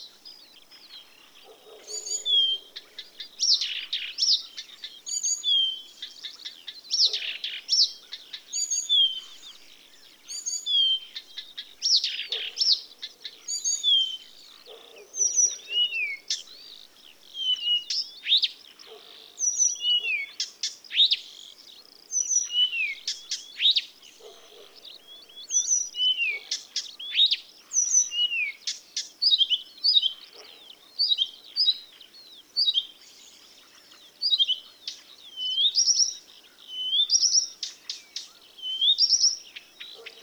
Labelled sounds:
Blyth's Reed Warbler (Acrocephalus dumetorum)